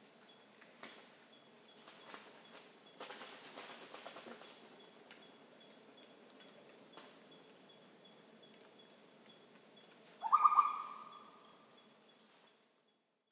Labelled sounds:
Black-billed Koel (Eudynamys melanorhynchus)
- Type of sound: call